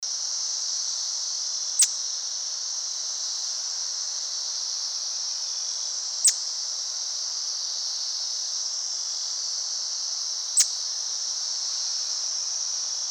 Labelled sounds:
Scaly-breasted Cupwing (Pnoepyga albiventer)
- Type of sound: call
- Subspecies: albiventer
- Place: Yongkala side-valley, Bhutan
- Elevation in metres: 1500
- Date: 2019-11-13 10:48